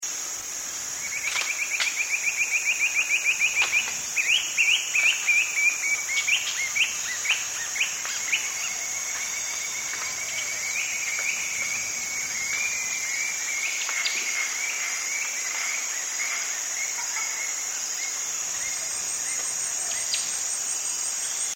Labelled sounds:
Guianan Puffbird (Notharchus macrorhynchos)
- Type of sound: song
- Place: Manaus. INPA tower on ZF-2, Brazil
- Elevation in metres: 110
- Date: 1998-12-14 07:48
- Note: Recorded from tower - two birds singing - this recording was previously uploaded as a background sound in XC217463